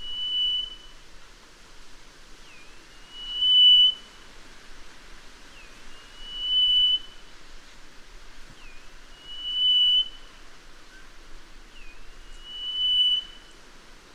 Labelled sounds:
Crossley's Vanga (Mystacornis crossleyi)
- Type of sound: song